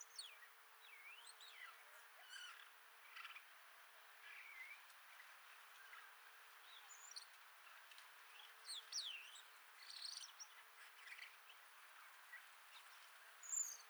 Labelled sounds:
Chestnut-bellied Starling (Lamprotornis pulcher)
- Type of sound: song